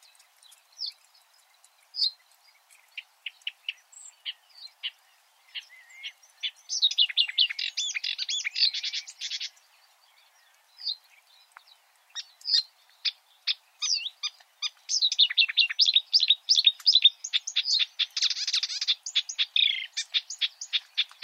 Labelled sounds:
Marsh Warbler (Acrocephalus palustris)
- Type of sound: song